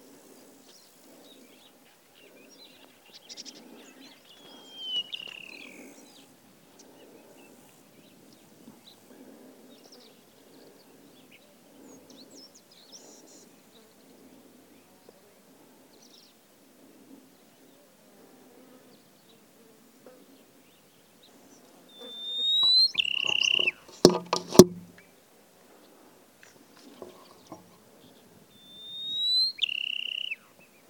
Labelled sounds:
African Rock Pipit (Anthus crenatus)
- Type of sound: song